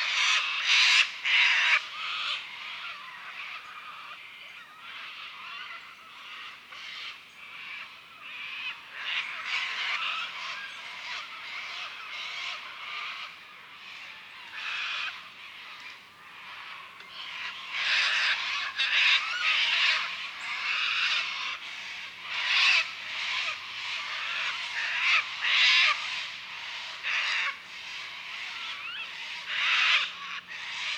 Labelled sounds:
Sulphur-crested Cockatoo (Cacatua galerita)